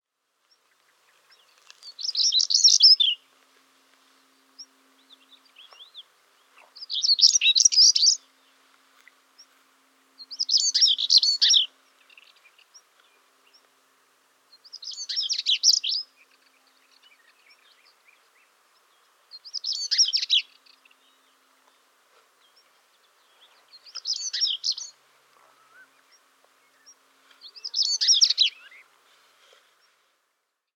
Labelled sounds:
European Stonechat (Saxicola rubicola)
- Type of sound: song
- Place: Alt Empordà (near Cala Montjoi), Girona, Catalunya, Spain
- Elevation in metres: 440
- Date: 2022-04-18 10:00